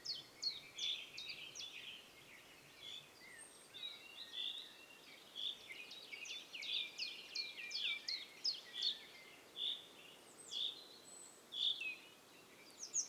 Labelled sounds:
Common Chaffinch (Fringilla coelebs)
- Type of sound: song